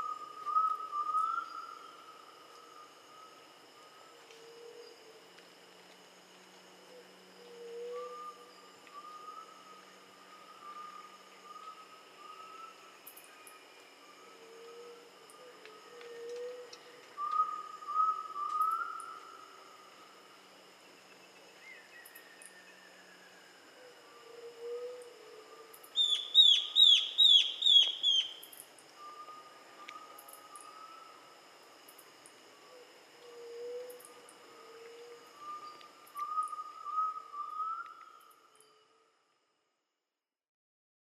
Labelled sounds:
Dusky-capped Woodcreeper (Lepidocolaptes fuscicapillus)
- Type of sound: song